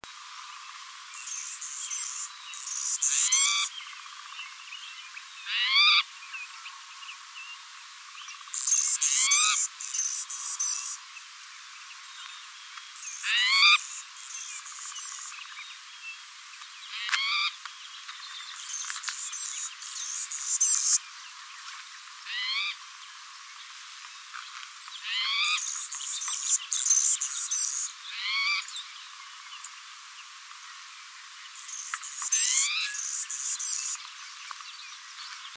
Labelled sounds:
Anna's Hummingbird (Calypte anna)
- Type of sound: song
- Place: Alaksen Wildlife Refuge, Delta, Greater Vancouver, British Columbia, Canada
- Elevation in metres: 0
- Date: 2015-03-07 09:00